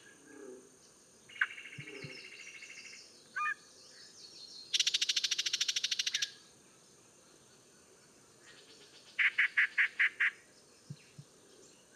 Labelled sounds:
Yellow-breasted Chat (Icteria virens)